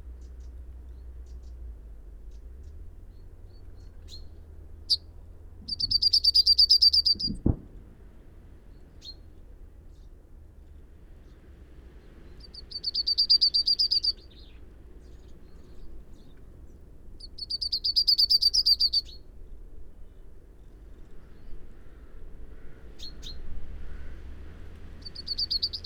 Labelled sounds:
Yellowhammer (Emberiza citrinella)
- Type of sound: song